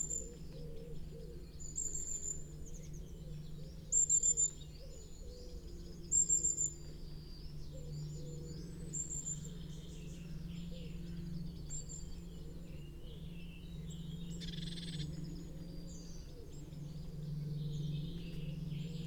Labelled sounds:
Long-tailed Tit (Aegithalos caudatus)
- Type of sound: call
- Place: Ryedale District (near Helperthorpe), North Yorkshire, England, United Kingdom
- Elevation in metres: 90
- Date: 2017-07-03 07:04